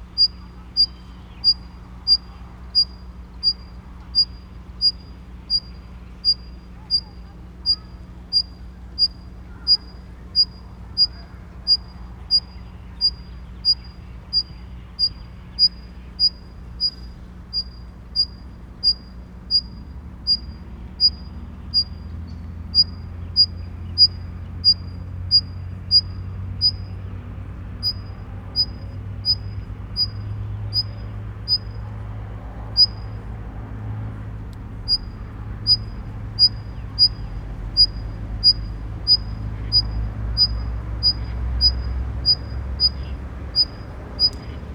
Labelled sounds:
Daurian Redstart (Phoenicurus auroreus)
- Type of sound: call